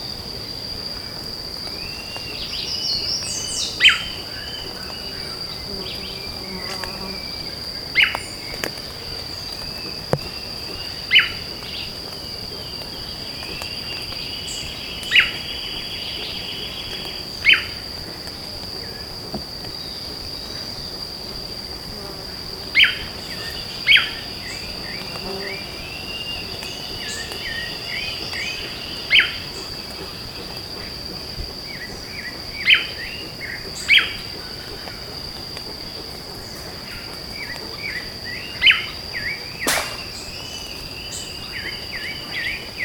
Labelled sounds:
Blue Manakin (Chiroxiphia caudata)
- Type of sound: call
- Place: PP Urugua-i, Misiones, Argentina
- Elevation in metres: 320
- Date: 2018-12-01 08:00